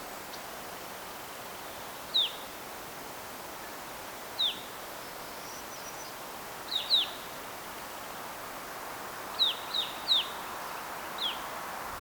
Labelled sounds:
Evening Grosbeak (Hesperiphona vespertina)
- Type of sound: call